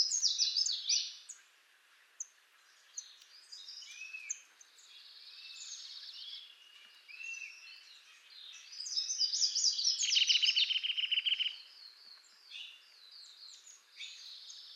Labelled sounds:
Red-faced Warbler (Cardellina rubrifrons)
- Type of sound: song